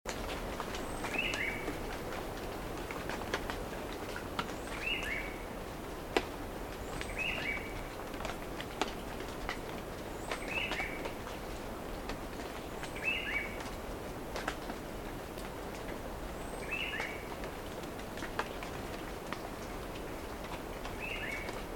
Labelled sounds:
Grey-breasted Wood Wren (Henicorhina leucophrys)
- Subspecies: leucophrys
- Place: PNN Cueva de los Guácharos, Colombia
- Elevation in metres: 1810
- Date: 2000-01-11